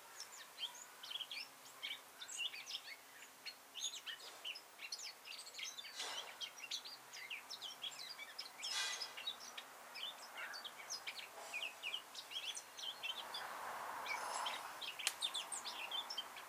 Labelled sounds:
Eurasian Blackcap (Sylvia atricapilla)
- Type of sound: song